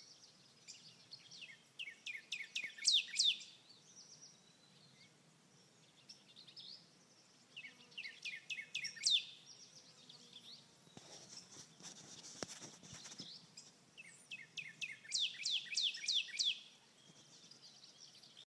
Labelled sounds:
Northern Cardinal (Cardinalis cardinalis)
- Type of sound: song